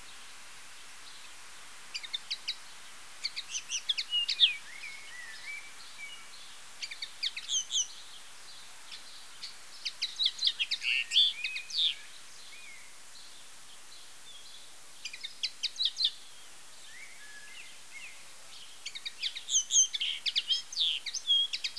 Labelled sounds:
Common Linnet (Linaria cannabina)